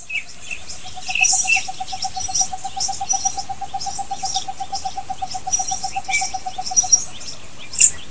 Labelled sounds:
Forest Owlet (Athene blewitti)
- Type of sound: call
- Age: adult
- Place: Dadra and Nagar Haveli Wildlife Sanctuary, India
- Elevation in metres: 70
- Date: 2021-03-21 09:00